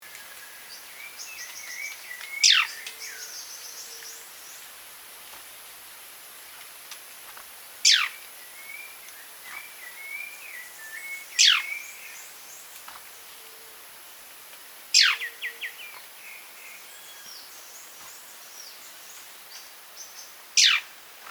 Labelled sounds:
White-bearded Manakin (Manacus manacus)
- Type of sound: call
- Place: Reserva Ecológica de Guapi Açu (REGUA), RJ, Brazil
- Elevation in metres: 30
- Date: 2017-09-18 10:00
- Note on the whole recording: Foraging in dense tangle of vines and small trees on edge of early successional forest, about 15ft away. Female type bird, but possibly juvenile male